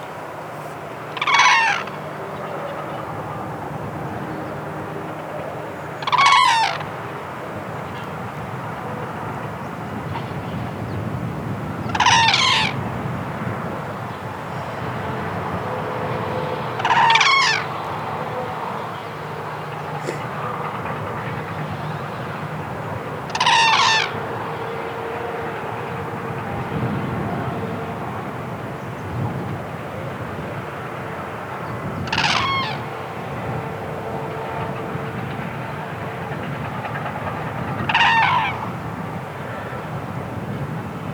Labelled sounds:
Red-crowned Crane (Grus japonensis)
- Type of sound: song
- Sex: female, male
- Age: adult
- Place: Kushiro, Hokkaido, Japan
- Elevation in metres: 10
- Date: 2023-11-03 07:30